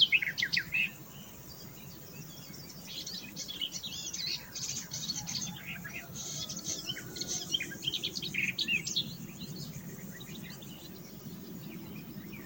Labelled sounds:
Garden Warbler (Sylvia borin)
- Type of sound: song